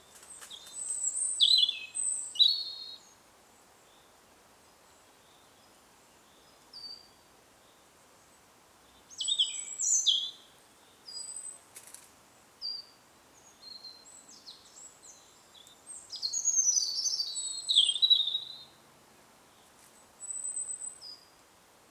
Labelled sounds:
European Robin (Erithacus rubecula)
- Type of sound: song